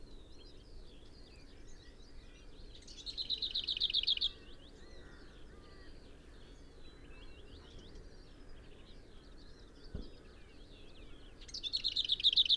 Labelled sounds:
Lesser Whitethroat (Curruca curruca)
- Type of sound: song
- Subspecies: curruca
- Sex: male
- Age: adult
- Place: Ryedale District (near Helperthorpe), North Yorkshire, England, United Kingdom
- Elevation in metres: 80
- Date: 2020-05-02 06:36